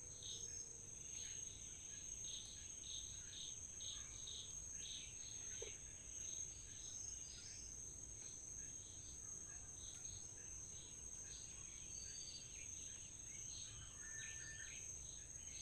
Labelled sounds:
African Pitta (Pitta angolensis)
- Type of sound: call